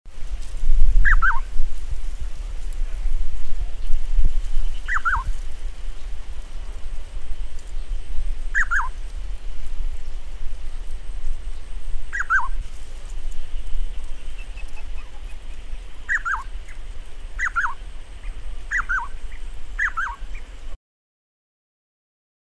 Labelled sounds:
Rusty-cheeked Scimitar Babbler (Erythrogenys erythrogenys)
- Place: Shemgang, Bhutan
- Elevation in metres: 1200
- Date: 2010-01-05